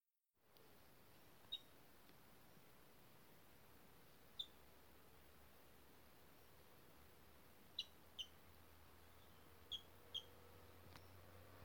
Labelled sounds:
Water Rail (Rallus aquaticus)
- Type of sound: call
- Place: Ouessant, Finistère, Bretagne, France
- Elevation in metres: 30
- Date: 2020-10-16 18:00
- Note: I need help for this recording... an idea ?